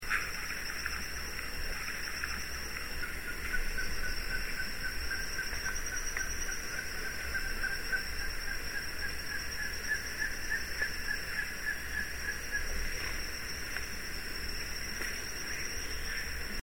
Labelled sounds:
Grey-headed Kite (Leptodon cayanensis)
- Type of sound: flight call
- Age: adult
- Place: Fazenda Rio Vermelho, Rio Bonito, RJ, Brazil
- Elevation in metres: 80
- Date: 2020-08-02 09:50